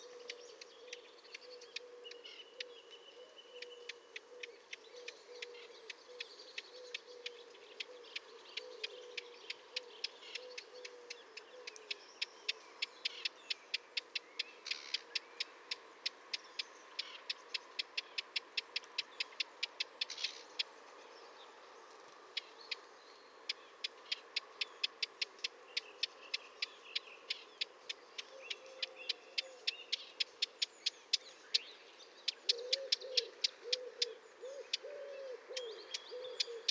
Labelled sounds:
Marsh Warbler (Acrocephalus palustris)
- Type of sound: "tek" call, call
- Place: Gif-sur-Yvette, Essonne, Île-de-France, France
- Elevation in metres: 70
- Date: 2020-07-26 06:00